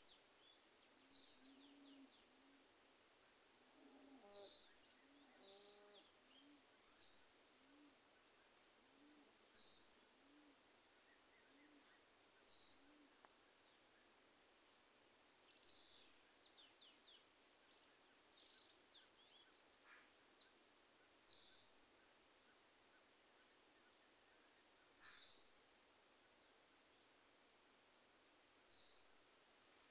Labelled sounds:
Black-collared Jay (Cyanolyca armillata)